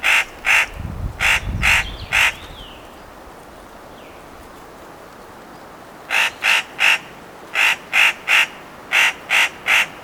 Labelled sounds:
Spotted Nutcracker (Nucifraga caryocatactes)